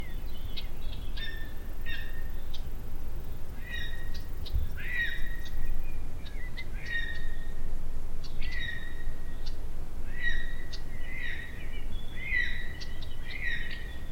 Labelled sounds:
Lesser Spotted Eagle (Clanga pomarina)
- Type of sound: call
- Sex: female, male
- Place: Gmina Komańcza, sanocki, Województwo podkarpackie, Poland
- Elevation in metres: 500
- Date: 2018-07-02 19:30
- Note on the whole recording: near the nest, hunting and transporting food, mainly sitting